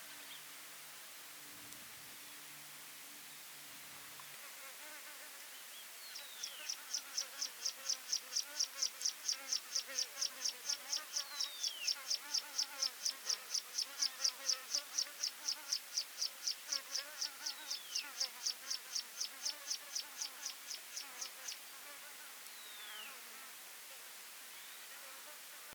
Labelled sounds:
Drakensberg Prinia (Prinia hypoxantha)
- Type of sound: song